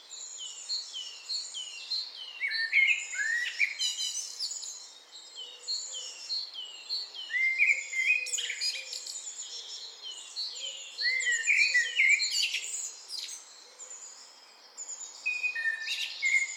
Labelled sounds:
Common Blackbird (Turdus merula)
- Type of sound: song